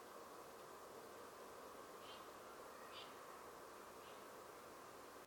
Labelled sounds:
Eurasian Teal (Anas crecca)
- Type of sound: nocturnal flight call
- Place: Premià de Mar, Spain
- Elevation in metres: 0
- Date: 2020-12-27 21:00